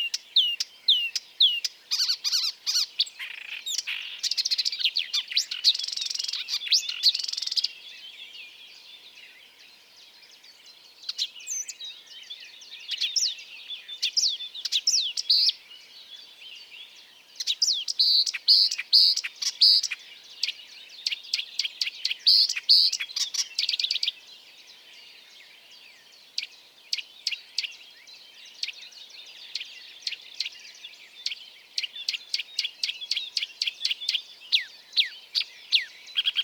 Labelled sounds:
Marsh Warbler (Acrocephalus palustris)